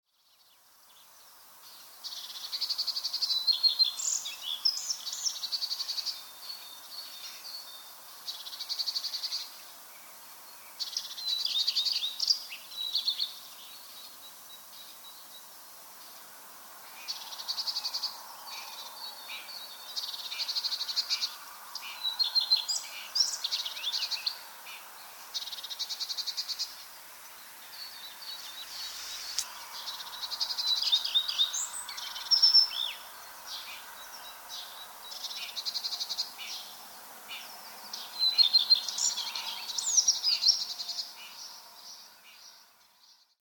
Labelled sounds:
Common Redstart (Phoenicurus phoenicurus)
- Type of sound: song
- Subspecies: phoenicurus
- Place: Laajakallio, Kirkkonummi, Uusimaa, Finland
- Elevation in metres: 30
- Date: 2014-05-17 06:33